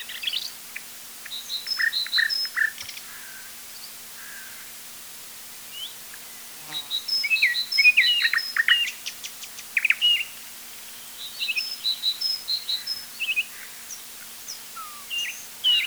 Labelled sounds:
Thrush Nightingale (Luscinia luscinia)
- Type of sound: song